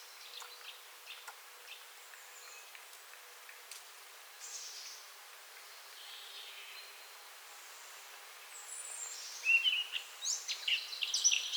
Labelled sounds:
Eurasian Blackcap (Sylvia atricapilla)
- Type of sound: song